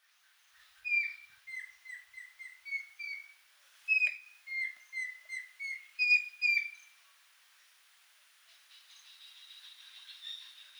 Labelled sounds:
Blue-breasted Kingfisher (Halcyon malimbica)
- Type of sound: song
- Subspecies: torquata
- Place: Le Firdou, Kolda, Casamance, Senegal
- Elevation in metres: 10
- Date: 2017-05-19 08:00
- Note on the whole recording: Possibly same bird as XC370752. Unless it's an imitation by White-crowned Robin-Chat?